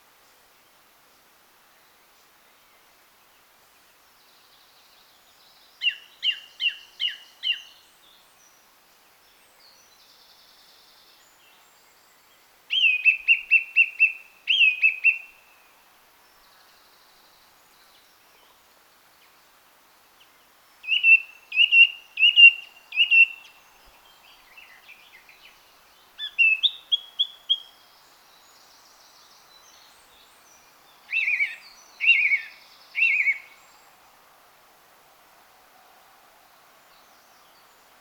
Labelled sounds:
Song Thrush (Turdus philomelos)
- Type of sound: song